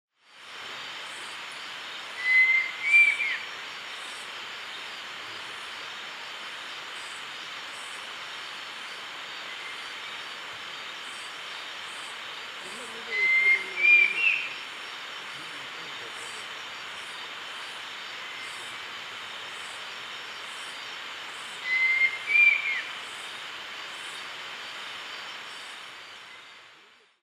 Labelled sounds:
Hook-billed Kingfisher (Melidora macrorrhina)
- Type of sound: song
- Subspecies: jobiensis
- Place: Upper Nena River, West Sepik Province, Papua New Guinea
- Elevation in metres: 400
- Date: 2009-12-07 06:45